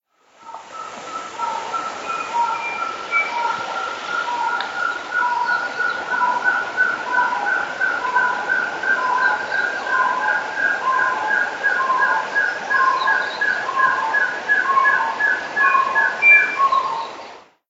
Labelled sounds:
Red-breasted Partridge (Arborophila hyperythra)
- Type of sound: duet, song
- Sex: female, male
- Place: Gunung Alab Resort, Crocker Range NP, Sabah, Borneo, Malaysia
- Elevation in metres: 1600
- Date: 2016-06-30 06:53
- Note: Mobile phone recording. High-pass filter. Ssp inferred from location